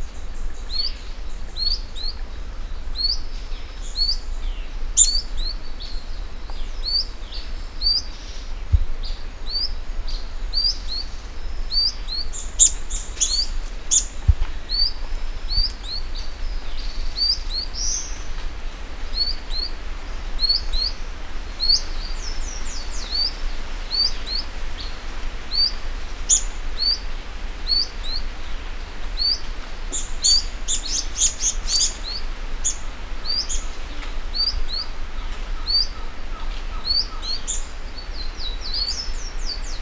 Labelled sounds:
Salvadori's Antwren (Myrmotherula minor)
- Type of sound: song